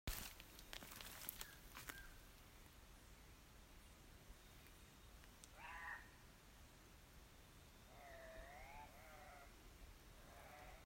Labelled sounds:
Andean Cock-of-the-rock (Rupicola peruvianus)
- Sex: male
- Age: adult
- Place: Los Encuentros, Yantzaza, Provincia de Zamora Chinchipe, Ecuador
- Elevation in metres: 1700
- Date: 2021-02-13 07:00